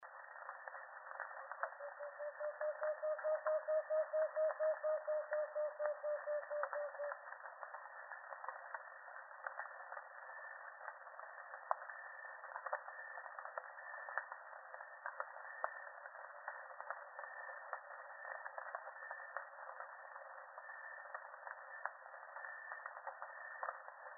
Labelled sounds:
Cinnamon Screech Owl (Megascops petersoni)
- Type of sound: song
- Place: La Esperanza - Amazonas, Peru
- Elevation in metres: 2100
- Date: 2010-11-10